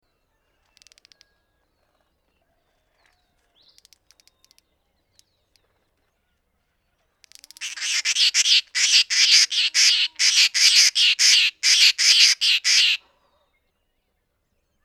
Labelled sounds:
Fasciated Wren (Campylorhynchus fasciatus)
- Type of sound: call, song
- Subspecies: fasciatus
- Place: Hacienda Limón, west of Balsas, Cajamarca, Peru
- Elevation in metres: 2100
- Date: 2012-10-29 07:20
- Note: natural vocalizations; quiet bill snapping-like sounds (or calls?) and then song from a pair of birds perched most of the way up a fairly large tree in otherwise shorter brushy habitat